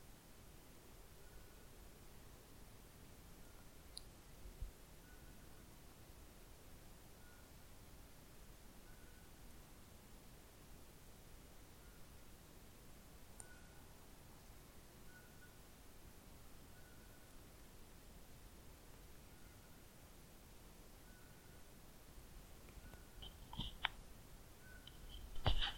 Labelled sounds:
Eurasian Pygmy Owl (Glaucidium passerinum)
- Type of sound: song